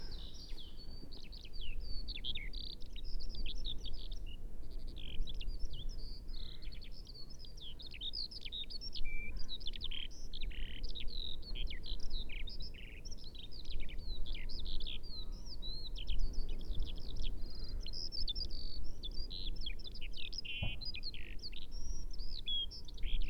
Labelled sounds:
Eurasian Skylark (Alauda arvensis)
- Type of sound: song
- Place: Ryedale District (near West Lutton), North Yorkshire, England, United Kingdom
- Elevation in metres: 100
- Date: 2016-04-16 08:33